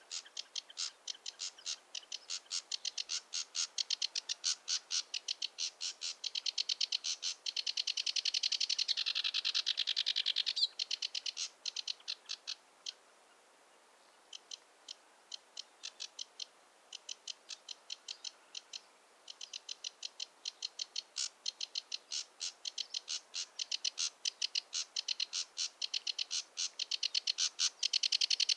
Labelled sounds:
Sedge Warbler (Acrocephalus schoenobaenus)
- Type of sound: song